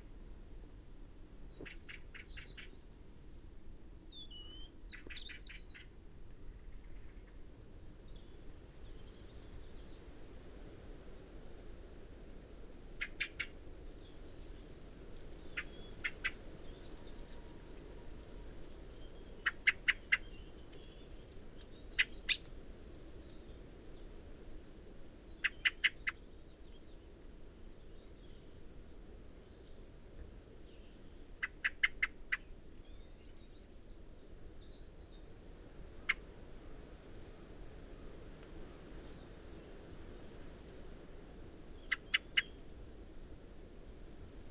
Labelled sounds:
Common Blackbird (Turdus merula)